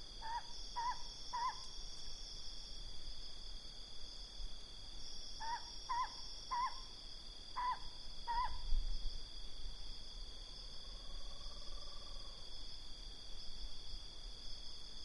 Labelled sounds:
West Peruvian Screech Owl (Megascops roboratus)
- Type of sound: begging call
- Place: Chaparri Lodge, Lambayeque, Peru
- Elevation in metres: 440
- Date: 2011-05-10 22:15
- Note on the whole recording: vocalizing, whimpering immature bird seen near my cabin, with adults responding in trilly chorus in latter half of the recording